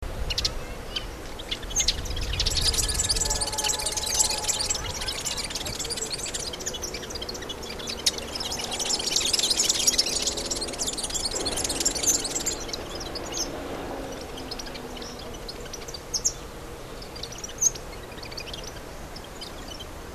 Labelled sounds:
Tacazze Sunbird (Nectarinia tacazze)
- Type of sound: song
- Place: Addis Ababa, Ethiopia
- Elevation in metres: 2340
- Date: 2009-12-19 14:20